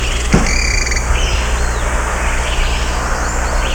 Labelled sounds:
Pale-eyed Pygmy Tyrant (Atalotriccus pilaris)
- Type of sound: song
- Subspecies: venezuelensis
- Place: Bolivar, Guasipati, Venezuela
- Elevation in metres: 200
- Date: 1994-07-09